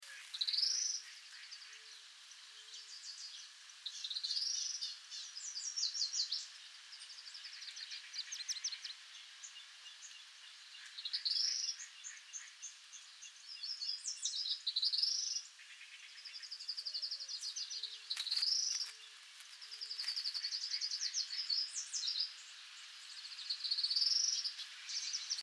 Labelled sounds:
Tropical Kingbird (Tyrannus melancholicus)
- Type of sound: call
- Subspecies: satrapa
- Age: adult
- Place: San Bernardino National Wildlife Refuge, Cochise County, Arizona, United States
- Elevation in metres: 1100
- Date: 2022-05-19 11:59
- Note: quiet calling from a bird 20 m up in a cottonwood; scarce, prospecting breeder in this area (did not breed this year)